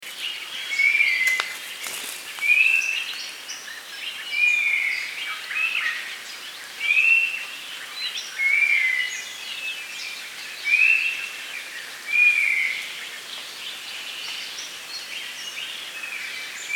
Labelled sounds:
White-chested Alethe (Chamaetylas fuelleborni)
- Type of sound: song
- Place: Chowo Forest patch, Nyika NP, Zambia
- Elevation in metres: 2200
- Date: 2015-12-01 07:26